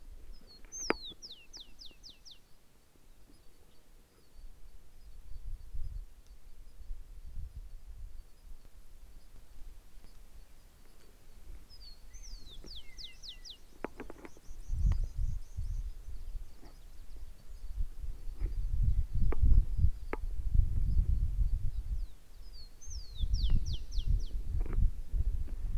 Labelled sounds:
Rufous-collared Sparrow (Zonotrichia capensis)
- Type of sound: song
- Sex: male
- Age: adult
- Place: Urubici, Santa Catarina, Brazil
- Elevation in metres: 1700
- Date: 2021-12-21 07:00